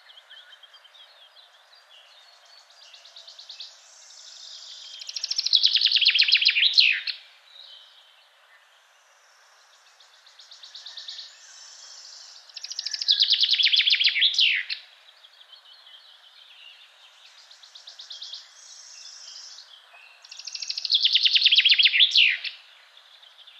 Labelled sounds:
Common Chaffinch (Fringilla coelebs)
- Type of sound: song